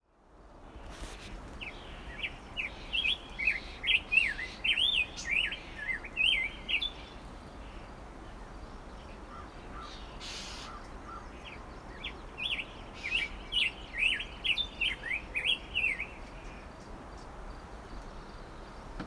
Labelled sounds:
Black-headed Grosbeak (Pheucticus melanocephalus)
- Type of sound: song
- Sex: male
- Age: adult
- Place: Lyons, Boulder County, Colorado, United States
- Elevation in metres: 1700
- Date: 2021-06-13 6:36
- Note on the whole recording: natural vocalization from a maple tree with a variety of feeders